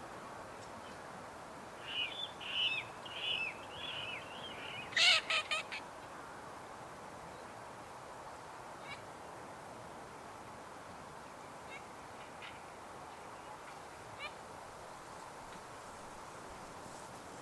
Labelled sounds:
Eurasian Teal (Anas crecca)
- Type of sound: call